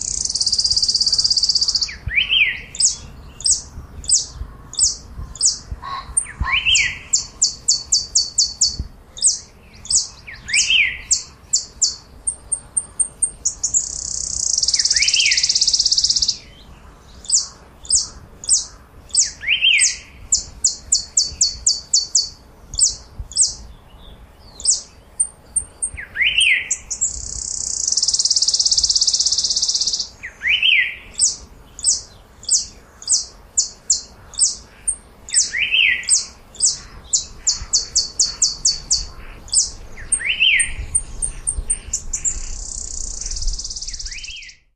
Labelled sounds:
Gansu Leaf Warbler (Phylloscopus kansuensis)
- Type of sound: song